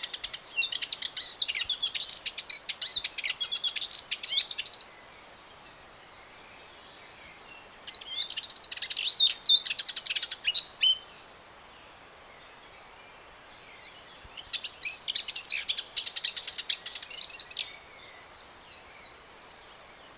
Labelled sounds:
Eastern Subalpine Warbler (Curruca cantillans)
- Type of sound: song